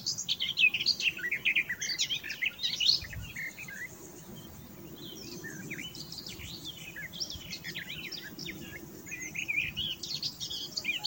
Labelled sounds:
Garden Warbler (Sylvia borin)
- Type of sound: song